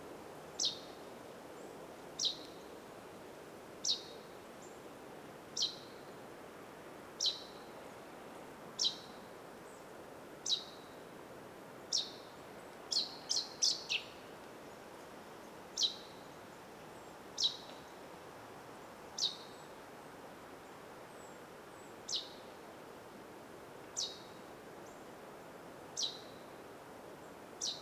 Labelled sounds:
Common Chaffinch (Fringilla coelebs)